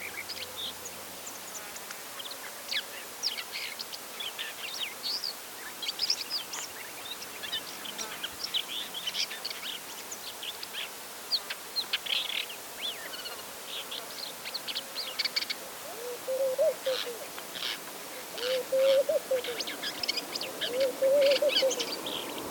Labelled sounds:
Common Whitethroat (Curruca communis)
- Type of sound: song
- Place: Moqhaka Local Municipality, Northern Free State, Free State, South Africa
- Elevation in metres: 1300
- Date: 2021-03-11 09:30